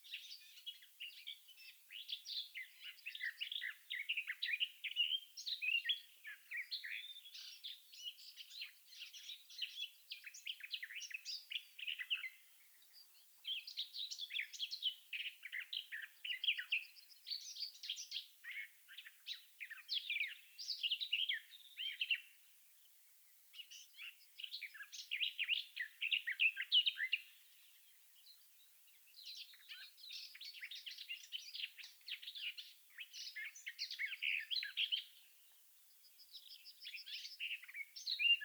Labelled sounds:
Garden Warbler (Sylvia borin)
- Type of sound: song